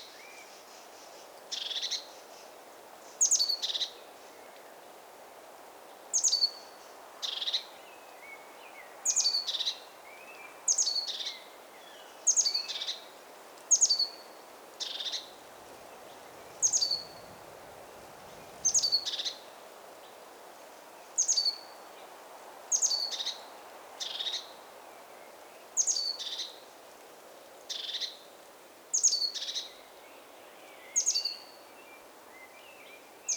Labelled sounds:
African Blue Tit (Cyanistes teneriffae)
- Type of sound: alarm call